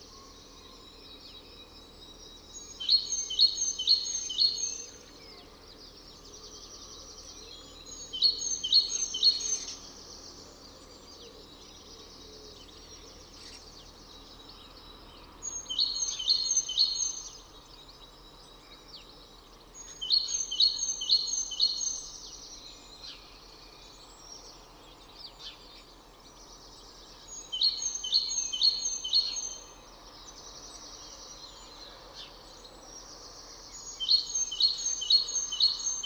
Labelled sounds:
Great Tit (Parus major)
- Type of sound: song